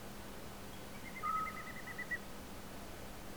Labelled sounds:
Little Grebe (Tachybaptus ruficollis)
- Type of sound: nocturnal flight call
- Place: Cuenca Alta del Manzanares (near Soto del Real), Madrid, Comunidad de Madrid, Spain
- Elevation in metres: 950
- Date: 2020-06-09 01:00